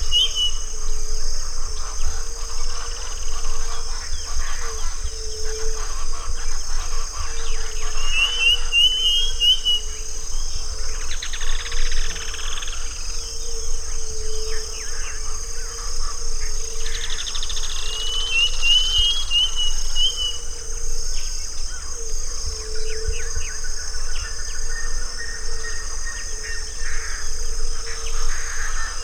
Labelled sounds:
Striped Cuckoo (Tapera naevia)
- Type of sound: song